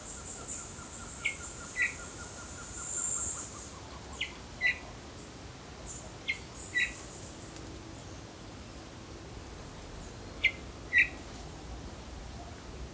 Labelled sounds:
Southern White-fringed Antwren (Formicivora grisea)
- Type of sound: call
- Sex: female
- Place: Rio Cabelo, João Pessoa, Paraíba, Brazil
- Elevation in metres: 30
- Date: 2017-09-02 07:49
- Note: Edge of the forest, at ground level